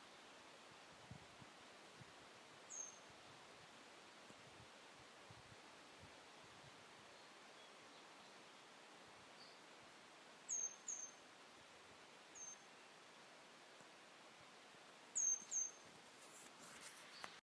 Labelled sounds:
Brown Creeper (Certhia americana)